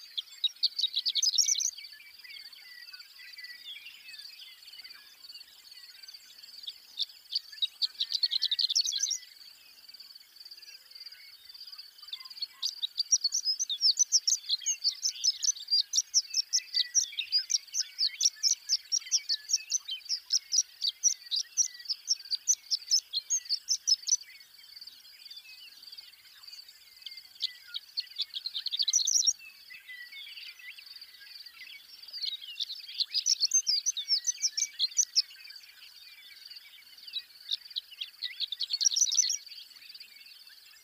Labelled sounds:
Horned Lark (Eremophila alpestris)
- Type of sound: song